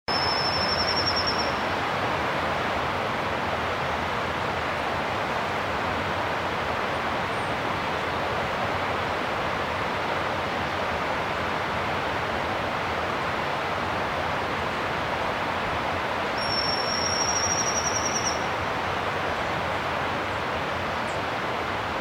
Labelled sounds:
White-rumped Hawk (Parabuteo leucorrhous)
- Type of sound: call
- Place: Bosque Cachil, Peru
- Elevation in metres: 2500
- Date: 2010-07-14 10:00
- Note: whistles, natural vocalization of same individual as XC75958